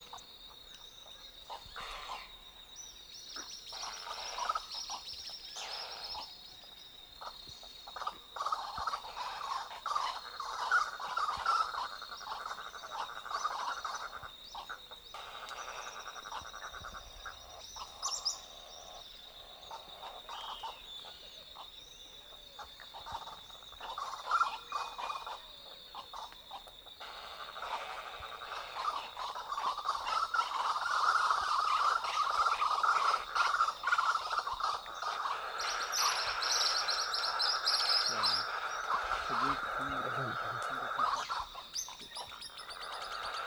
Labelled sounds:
Greater Ani (Crotophaga major)
- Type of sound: call
- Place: Reserva Ecológica de Guapiaçu, Cachoeiras de Macacu, Rio de Janeiro, Brazil
- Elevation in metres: 200
- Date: 2013-08-24 06:06